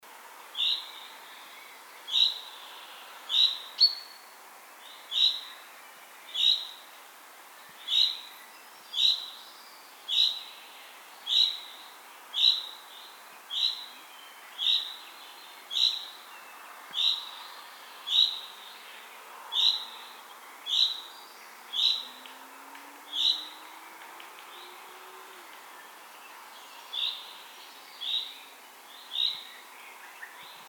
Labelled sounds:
Common Chaffinch (Fringilla coelebs)
- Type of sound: call
- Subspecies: gengleri
- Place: Hartley Woods, Sevenoaks District, Kent, England, United Kingdom
- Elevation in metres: 90
- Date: 2018-05-07 20:13